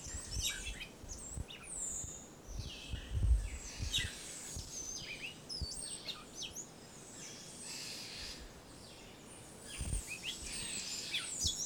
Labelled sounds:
Brown Trembler (Cinclocerthia ruficauda)